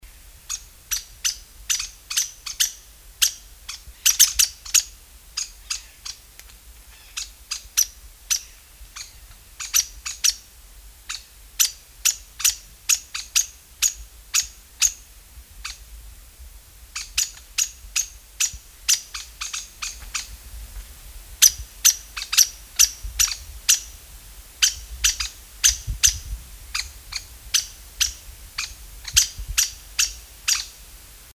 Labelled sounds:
Saffron Toucanet (Pteroglossus bailloni)
- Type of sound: call
- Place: Santana do Deserto, Minas Gerais, Brazil
- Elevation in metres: 550
- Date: 2010-06-08 07:00